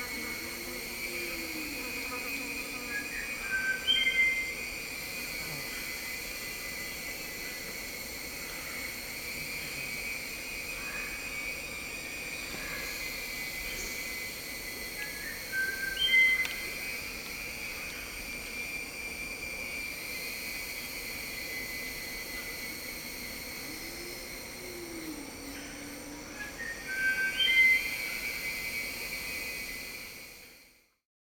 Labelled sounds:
Golden Myna (Mino anais)
- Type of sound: song